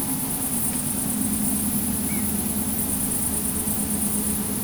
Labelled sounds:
Little Bittern (Ixobrychus minutus)
- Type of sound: nocturnal flight call
- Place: Szczucin, Małopolskie, Poland
- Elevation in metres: 170
- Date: 2023-08-18 00:54